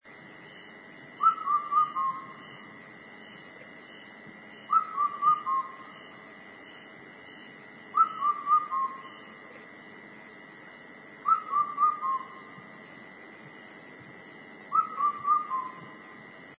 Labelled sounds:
Indian Cuckoo (Cuculus micropterus)
- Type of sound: song
- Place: Hemen, Huangqiang, Haifeng, Shan Wei Shi, Guangdong Province, China
- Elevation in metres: 20
- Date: 2010-06-11 19:31